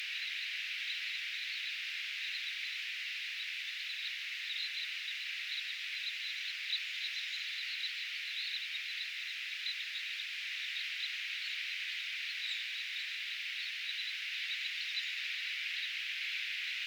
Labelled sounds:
Red Crossbill (Loxia curvirostra)
- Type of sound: call
- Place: Baikal Ringing Station, Tankhoy, Irkutsk, Russian Federation
- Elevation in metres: 440
- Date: 2018-05-18 05:35